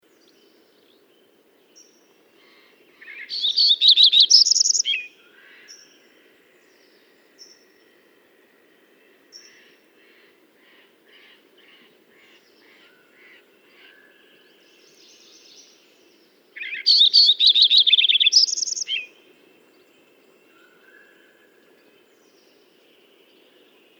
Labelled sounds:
Lincoln's Sparrow (Melospiza lincolnii)
- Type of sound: song
- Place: Excalibur Road, Fresno County, California, United States
- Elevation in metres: 1700
- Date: 2015-05-12 07:40